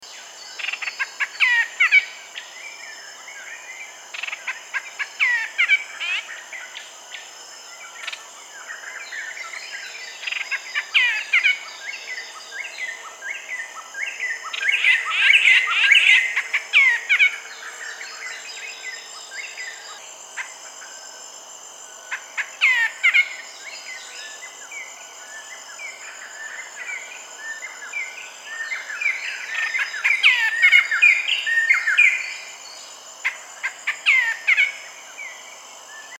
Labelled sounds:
Grey-olive Greenbul (Phyllastrephus cerviniventris)
- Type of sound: song
- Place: Lujeri Tea Estate, Mt Mulanje, Mulanje, Southern Region, Malawi
- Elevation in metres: 700
- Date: 2015-12-11 05:58